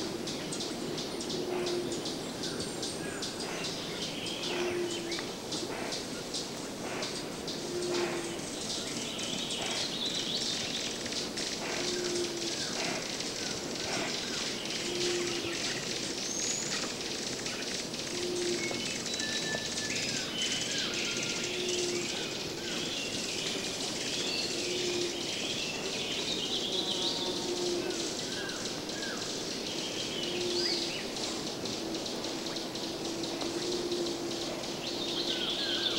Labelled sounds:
White-faced Quail-Dove (Zentrygon albifacies)
- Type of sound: song